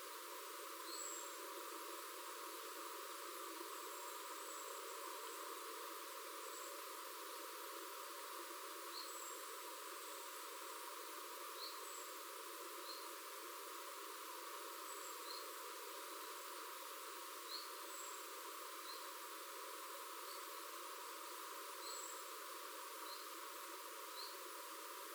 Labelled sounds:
Common Chiffchaff (Phylloscopus collybita)
- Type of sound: call